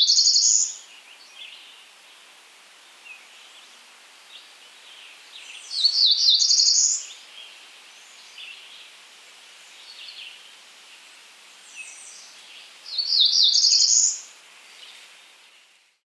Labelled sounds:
Cerulean Warbler (Setophaga cerulea)
- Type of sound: song